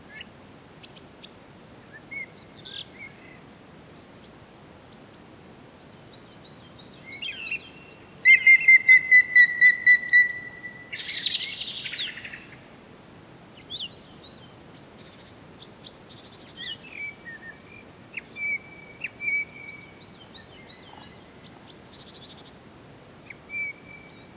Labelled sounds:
Grey-headed Woodpecker (Picus canus)